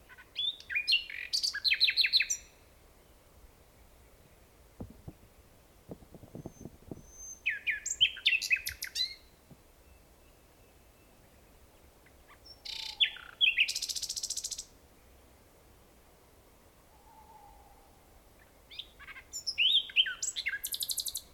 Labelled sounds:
Common Nightingale (Luscinia megarhynchos)
- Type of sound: song